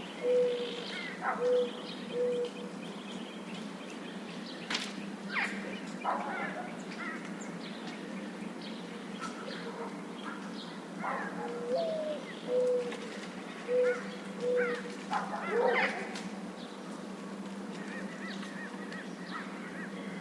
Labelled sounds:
Mourning Dove (Zenaida macroura)
- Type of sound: song